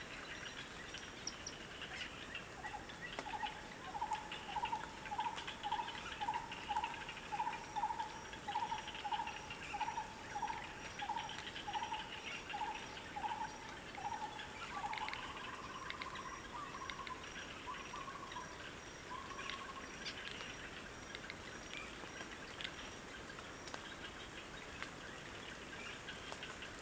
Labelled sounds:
Green-eared Barbet (Psilopogon faiostrictus)
- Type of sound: song
- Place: Thma Doun Pov (near Khum Thma Doun Pov), Thma Bang, Koh Kong Province, Cambodia
- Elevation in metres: 110
- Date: 2019-04-09 17:30
- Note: Start calling at 00:03. Unattended ~12 hours recording. Ambisonics microphone decoded to binaural